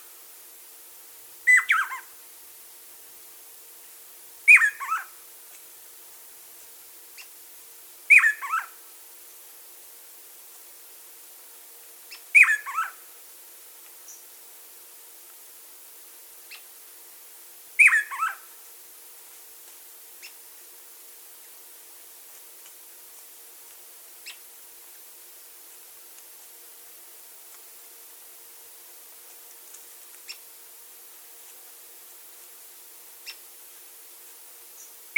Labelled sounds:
Rosy Thrush-tanager (Rhodinocichla rosea)